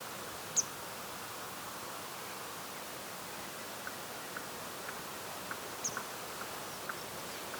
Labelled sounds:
Grey Wagtail (Motacilla cinerea)
- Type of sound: flight call
- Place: Zwevegem, West-Vlaanderen, Vlaanderen, Belgium
- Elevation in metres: 60
- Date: 2016-03-18 10:00